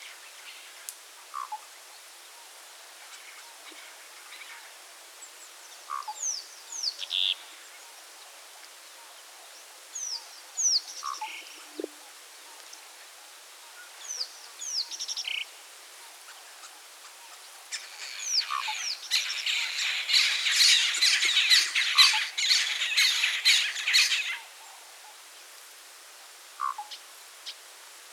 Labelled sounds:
Northern Pied Babbler (Turdoides hypoleuca)
- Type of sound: call
- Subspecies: hypoleuca
- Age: adult
- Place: Mbuni Picnic Site, Nairobi National Park, Nairobi County, Kenya
- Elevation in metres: 1600
- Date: 2023-06-20 14:50
- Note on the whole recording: Two groups calling from top of bush about 10 feet high in savannah. One group was a bit further away, closer group calls at 0:39. Recording amplified and high pass filter applied using Audacity